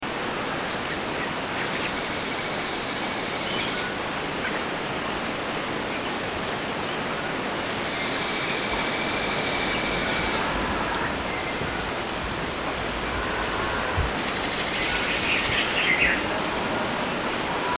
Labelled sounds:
Sulu Pygmy Woodpecker (Yungipicus ramsayi)
- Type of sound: call
- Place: Lubbuk, Tawi Tawi, Philippines